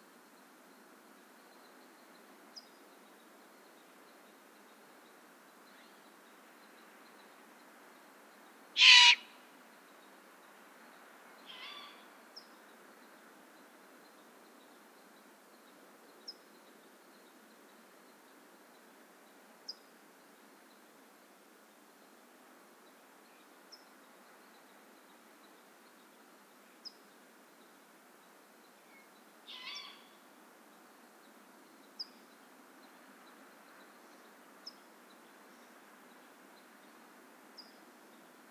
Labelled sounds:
Great Horned Owl (Bubo virginianus)